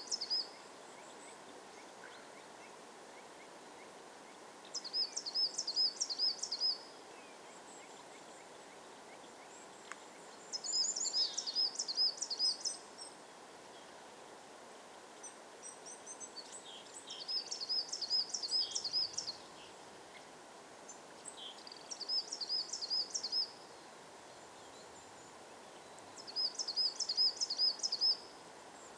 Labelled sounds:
Coal Tit (Periparus ater)